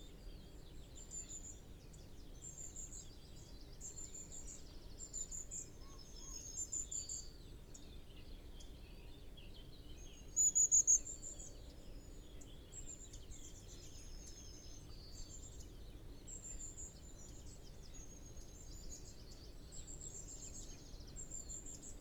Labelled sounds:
Long-tailed Tit (Aegithalos caudatus)